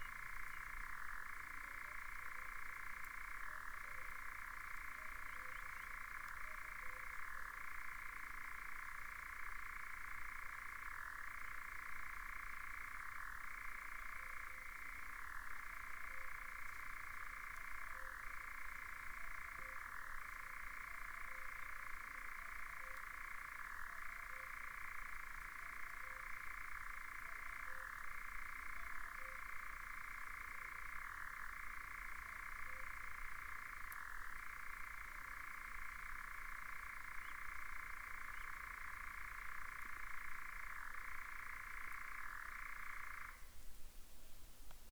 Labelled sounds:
European Nightjar (Caprimulgus europaeus)
- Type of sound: song